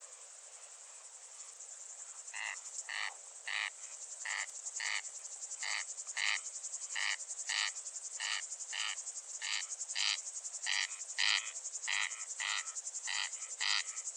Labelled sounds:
Corn Crake (Crex crex)
- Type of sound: song
- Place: Gmina Białowieża (near Białowieża), hajnowski, podlaskie, Poland
- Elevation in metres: 170
- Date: 2016-07-20 22:00